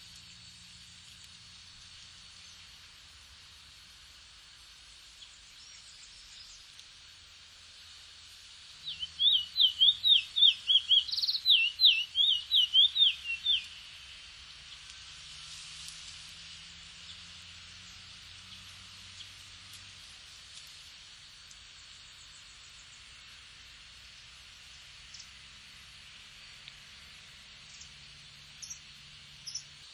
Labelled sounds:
Chestnut-bellied Seed Finch (Sporophila angolensis)
- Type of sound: song